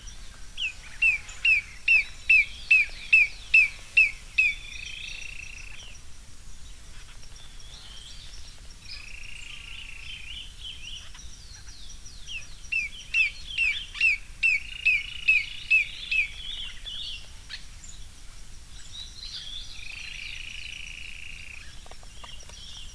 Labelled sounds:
Narrow-billed Antwren (Formicivora iheringi)
- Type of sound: song
- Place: Boa Nova dry area, Bahia, Brazil
- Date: 2004-02-04 07:00
- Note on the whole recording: ID certainty 100%. (Archiv. tape 306 side B track 27 seq. A)